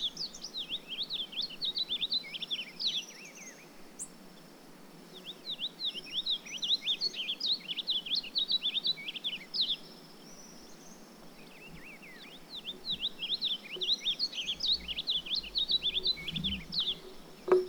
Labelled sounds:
Southern Yellowthroat (Geothlypis velata)
- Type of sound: song